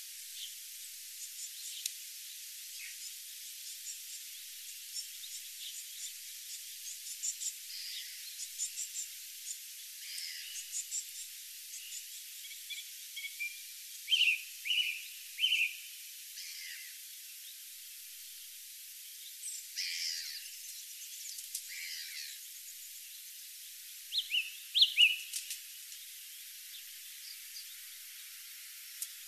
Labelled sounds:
Song Thrush (Turdus philomelos)
- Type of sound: song